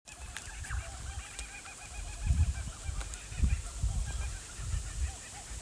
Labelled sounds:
Laughing Kookaburra (Dacelo novaeguineae)
- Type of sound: song, wind, footsteps
- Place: Yarraden, Cook Shire, Queensland, Australia
- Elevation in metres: 30
- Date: 2022-09-26 16:00